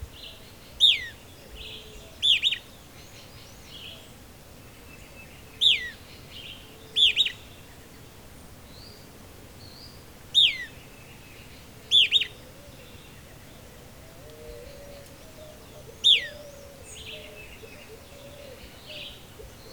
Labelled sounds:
Euler's Flycatcher (Lathrotriccus euleri)
- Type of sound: song